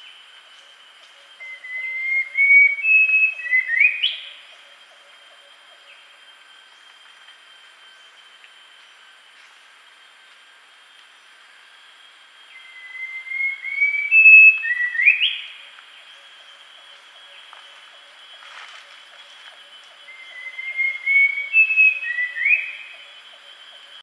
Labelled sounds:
Rufous-crowned Babbler (Malacopteron magnum)
- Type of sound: song